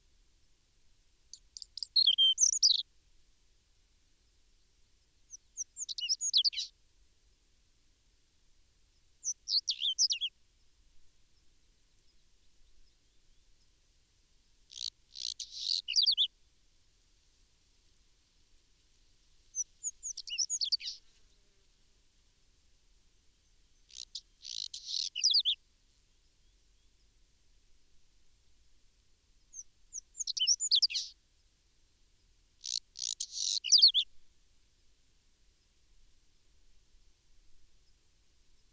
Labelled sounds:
Whinchat (Saxicola rubetra)
- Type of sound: song
- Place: Cauterets, Hautes-Pyrénées, Occitanie, France
- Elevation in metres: 1800
- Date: 2010-06-23 09:03